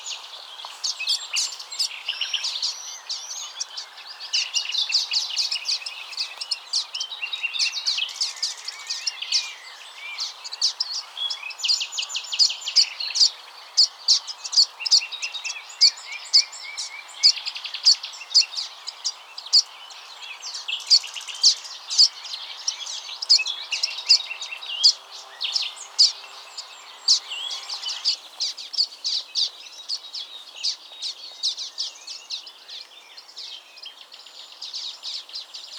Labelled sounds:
Common Waxbill (Estrilda astrild)